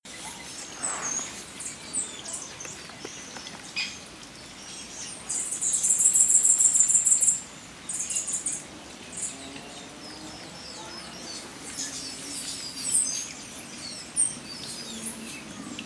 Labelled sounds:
Red Fody (Foudia madagascariensis)
- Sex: female, male
- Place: Sainte-Clotilde, Saint-Denis, Saint Denis, France
- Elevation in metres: 550
- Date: 2016-01-30 14:00
- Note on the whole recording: Calls given from birds drinking at a small pool in a forest